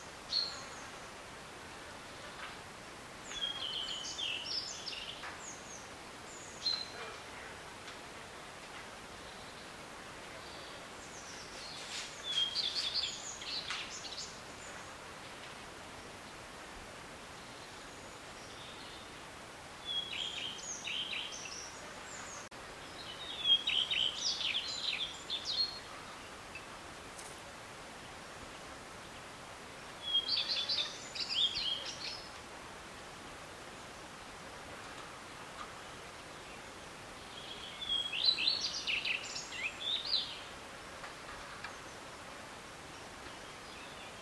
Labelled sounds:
Common Redstart (Phoenicurus phoenicurus)
- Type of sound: song